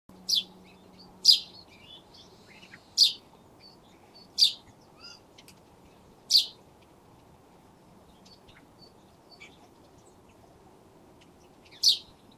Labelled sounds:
Eurasian Tree Sparrow (Passer montanus)
- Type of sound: call
- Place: Dahme-Spreewald (near Heidesee), Brandenburg, Germany
- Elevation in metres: 40
- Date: 2015-02-01 08:05